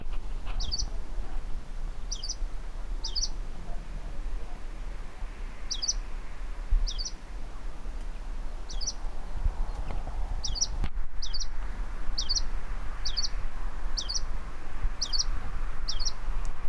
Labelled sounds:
Hume's Leaf Warbler (Phylloscopus humei)
- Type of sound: call
- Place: aux Baux (near Bédoin), Vaucluse, Provence-Alpes-Côte d'Azur, France
- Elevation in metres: 360
- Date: 2023-01-02 16:00